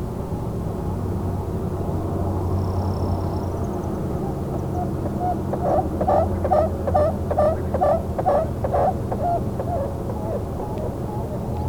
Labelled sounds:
Grey-breasted Seedsnipe (Thinocorus orbignyianus)
- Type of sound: song